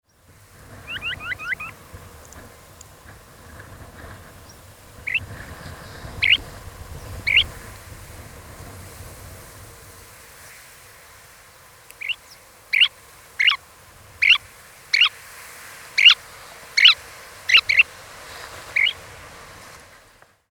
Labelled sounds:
Long-toed Stint (Calidris subminuta)
- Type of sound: alarm call
- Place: Beringovsky Coast, Anadyrsky District, Chukotskiy, Russian Federation
- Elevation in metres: 20
- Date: 2019-07-01 11:00